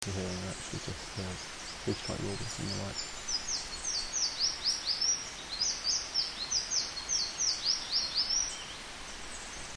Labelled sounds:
Golden-fronted Whitestart (Myioborus ornatus)
- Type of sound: song
- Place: La Aurora, Galan, Yariguies, Santander, Colombia
- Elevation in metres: 2700